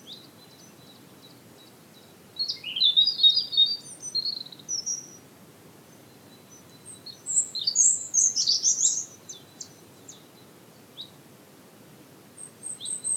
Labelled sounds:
European Robin (Erithacus rubecula)